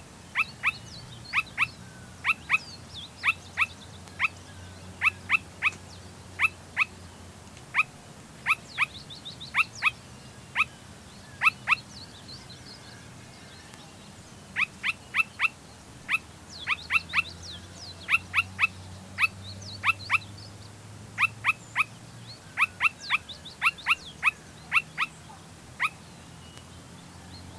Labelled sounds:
Blackish Tapaculo (Scytalopus latrans)
- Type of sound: call